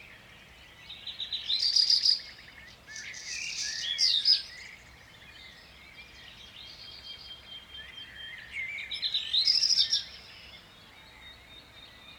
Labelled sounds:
Black Redstart (Phoenicurus ochruros)